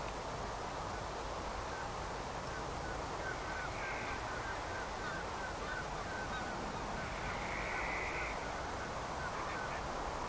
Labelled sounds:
Common Scoter (Melanitta nigra)
- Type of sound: flight call, nocturnal flight call
- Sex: female, male
- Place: Arrondissement de Vannes (near Sérent), Morbihan, Brittany, France
- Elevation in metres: 60
- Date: 2024-03-18 20:30